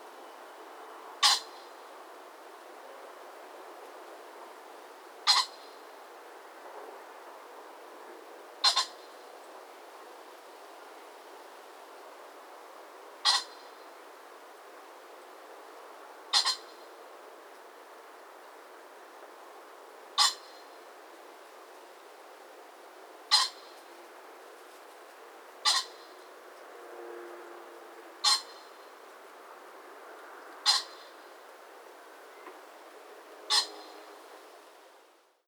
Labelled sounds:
Common Pheasant (Phasianus colchicus)